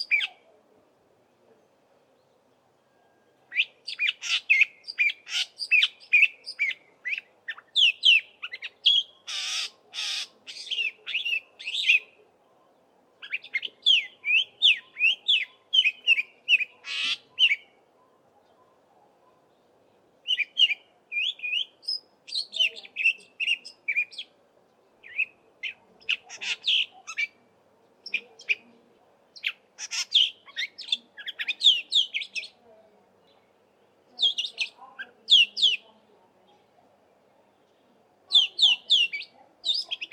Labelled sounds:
Southern Fiscal (Lanius collaris)